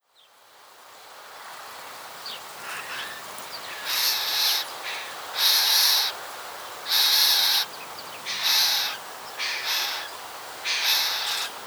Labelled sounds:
Common Snipe (Gallinago gallinago)
- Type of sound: call
- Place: Sentina Natural Regional Reserve, San Benedetto del Tronto, AP, Italy
- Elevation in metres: 0
- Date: 2019-03-22 14:00
- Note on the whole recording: Two birds resting on the edge of the pond and calling each other